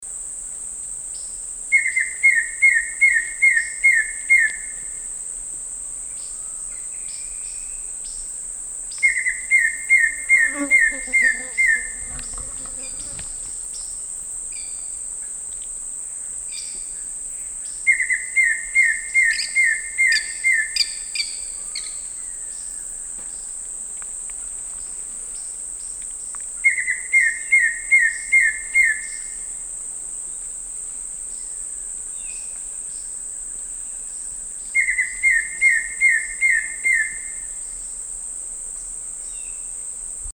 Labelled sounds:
Goeldi's Antbird (Percnostola goeldii)
- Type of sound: song
- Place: Puerto Rico, Manuripi, Pando Department, Bolivia
- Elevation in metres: 170
- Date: 2019-08-10 15:31
- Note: we used its own playback to get the bird closer. Its probably an Attila but I am not sure which